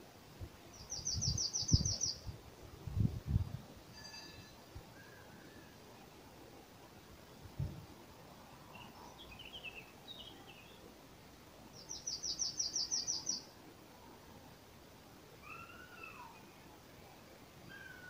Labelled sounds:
Cirl Bunting (Emberiza cirlus)
- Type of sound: song
- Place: Bocognano, Corse-du-Sud, Corse, France
- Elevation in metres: 650
- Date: 2017-06-28 11:00